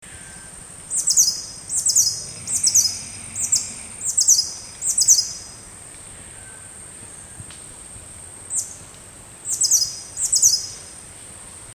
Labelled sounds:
Great-billed Hermit (Phaethornis malaris)
- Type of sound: song
- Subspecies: malaris
- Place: Angoulème, Mana, French Guiana
- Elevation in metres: 20
- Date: 2008-11-19 13:45